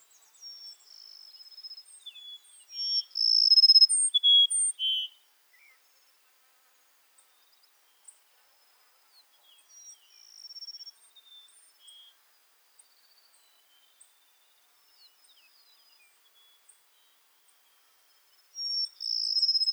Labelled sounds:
Cassin's Sparrow (Peucaea cassinii)
- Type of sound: song